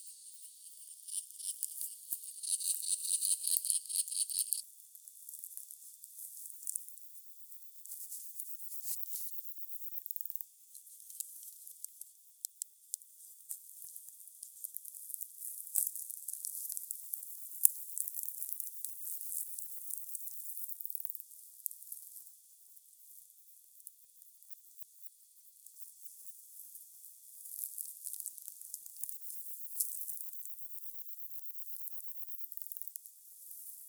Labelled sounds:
Tessellana tessellata
- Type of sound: calling song